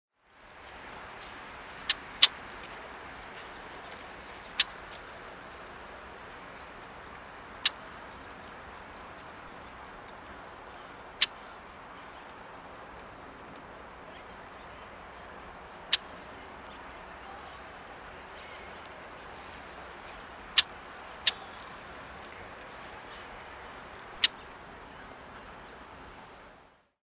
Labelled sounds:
Brewer's Blackbird (Euphagus cyanocephalus)
- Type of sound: call
- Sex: female, male
- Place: Centennial Park, Santa Ana, Orange County, California, United States
- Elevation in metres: 20
- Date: 2017-01-16 09:19
- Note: pair perched in tree, both the male and female called